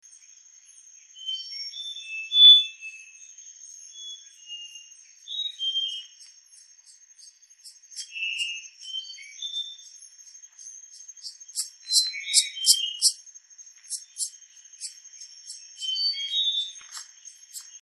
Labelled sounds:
Black-faced Solitaire (Myadestes melanops)
- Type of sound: song
- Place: Hotel Villablanca, Costa Rica
- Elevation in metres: 700
- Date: 1998-05-16